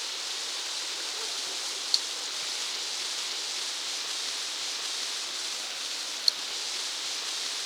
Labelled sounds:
Dark-faced Ground Tyrant (Muscisaxicola maclovianus)
- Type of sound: call
- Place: Rio Maule, San Clemente, Talca, Chile
- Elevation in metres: 450
- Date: 2022-07-13 16:01
- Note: DCB 849-4a